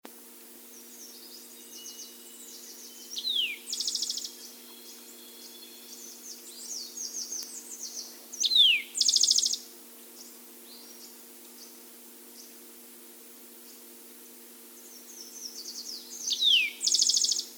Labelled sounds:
Collared Towhee (Pipilo ocai)
- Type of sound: call, song
- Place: Floripondio Rd, NE slope Volcan de Nieve, Jalisco, Mexico
- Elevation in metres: 2450
- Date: 2001-02-20 08:20
- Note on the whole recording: Song (natural and after playback), as well as several call notes including a quiet chatter at about 53 sec, a 'sizzle' call at 1:47, and the typical descending 'heer' call (in the background) at 2:23. Perched about 4m up in dense understory in humid pine-oak woodland